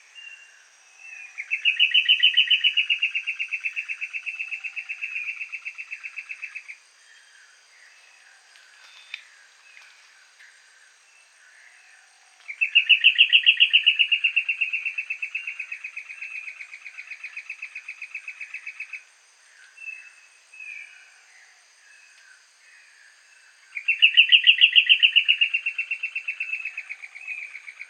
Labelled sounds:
Dusky Antbird (Cercomacroides tyrannina)
- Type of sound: song